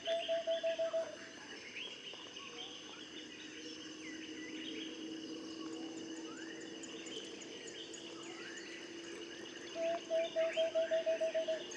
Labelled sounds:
Yellow-spotted Barbet (Buccanodon duchaillui)
- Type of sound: song